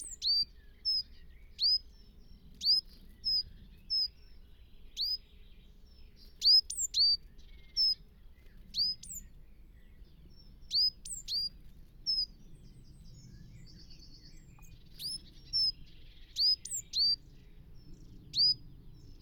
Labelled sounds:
Coal Tit (Periparus ater)
- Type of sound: call
- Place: Ryedale District (near West Lutton), North Yorkshire, England, United Kingdom
- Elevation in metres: 100
- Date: 2017-06-02 07:17